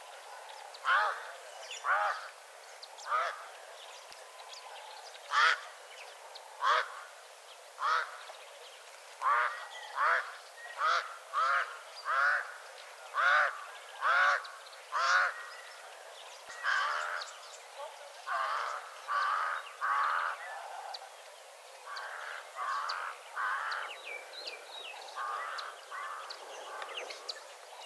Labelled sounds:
Pied Crow (Corvus albus)
- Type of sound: flight call
- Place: Karatu, Arusha Region, Tanzania
- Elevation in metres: 1500
- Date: 2018-06-10 07:30